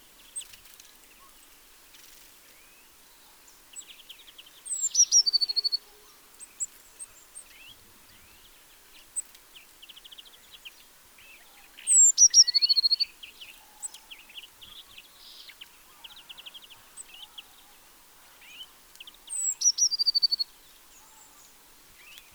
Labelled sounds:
Eurasian Blue Tit (Cyanistes caeruleus)
- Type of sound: song